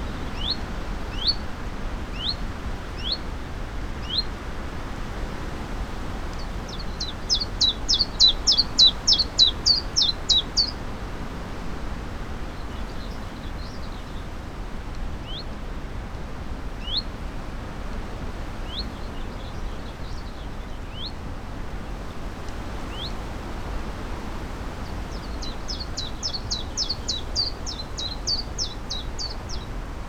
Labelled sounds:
Common Chiffchaff (Phylloscopus collybita)